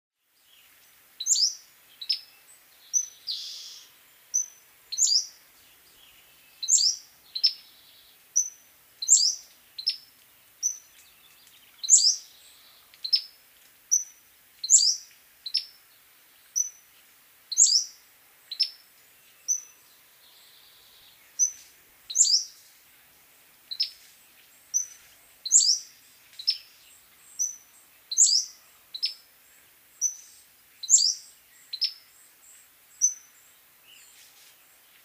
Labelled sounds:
Pacific-slope Flycatcher (Empidonax difficilis)
- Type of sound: song
- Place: Mission Trails Regional Park (from visitor center to Old Mission Dam area), San Diego, California, United States
- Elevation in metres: 80
- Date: 2019-06-22 07:05